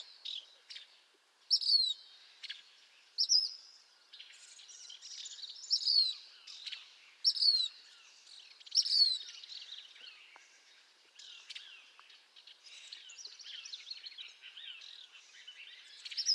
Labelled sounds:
Black Phoebe (Sayornis nigricans)
- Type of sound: song